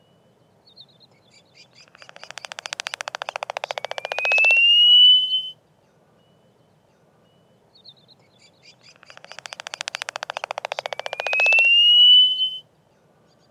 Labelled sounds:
Eastern Clapper Lark (Mirafra fasciolata)
- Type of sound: flight call
- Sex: male
- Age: adult
- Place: Inxuba Yethemba Local Municipality (near Cradock), Stormberg District, Eastern Cape, South Africa
- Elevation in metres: 1000
- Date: 2021-12-09 09:00
- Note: I have repeated this call in the clip. The bird was displaying on a flat open plain. Every time it landed on a large termite mound or a low bush. Recorded in early summer